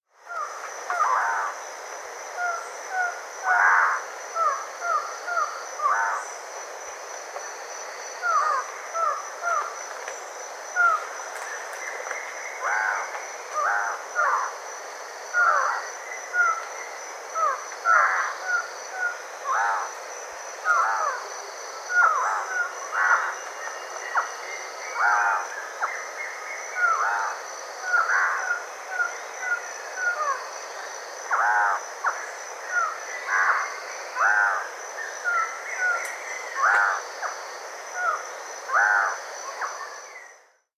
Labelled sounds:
White-shouldered Antshrike (Thamnophilus aethiops)
- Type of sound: song
- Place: Pantiacolla Lodge, Madre de Dios, Peru
- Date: 2009-07-28 09:30
- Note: ID certainty 100%. (Archiv. tape 545 side A track 147 seq. A)